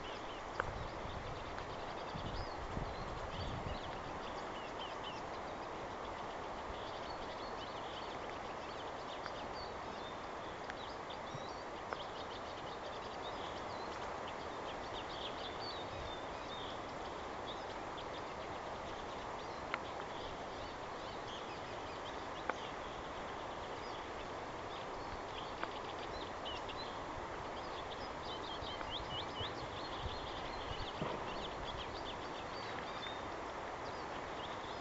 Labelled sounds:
Eurasian Siskin (Spinus spinus)
- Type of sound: song